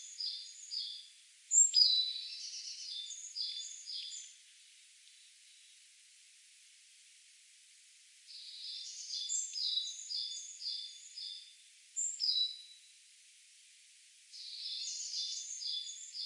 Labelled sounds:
Great Tit (Parus major)